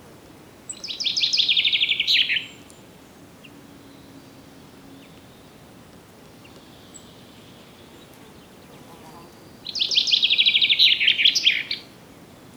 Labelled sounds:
Common Chaffinch (Fringilla coelebs)
- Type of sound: song
- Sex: male
- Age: adult
- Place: Rampe, Valga Rural Municipality, Valga County, Estonia
- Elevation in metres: 70
- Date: 2024-04-01 11:30